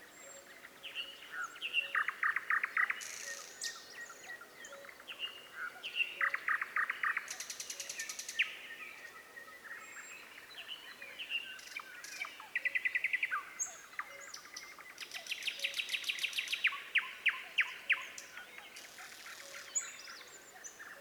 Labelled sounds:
Thrush Nightingale (Luscinia luscinia)
- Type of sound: song